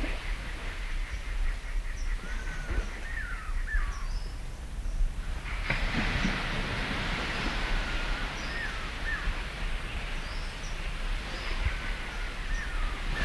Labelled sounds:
Stork-billed Kingfisher (Pelargopsis capensis)
- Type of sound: call